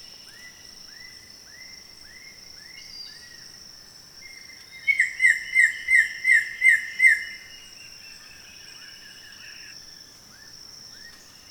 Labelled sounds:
Goeldi's Antbird (Percnostola goeldii)
- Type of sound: song